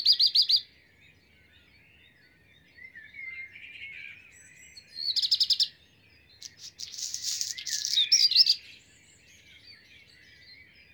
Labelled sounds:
Black Redstart (Phoenicurus ochruros)
- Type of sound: song